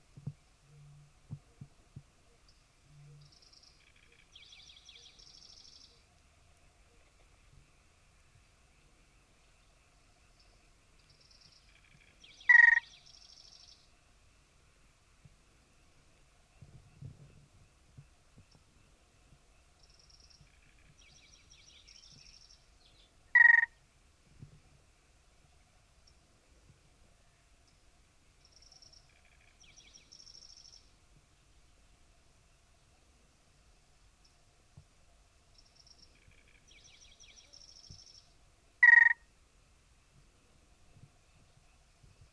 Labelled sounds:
Swinhoe's Rail (Coturnicops exquisitus)
- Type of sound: song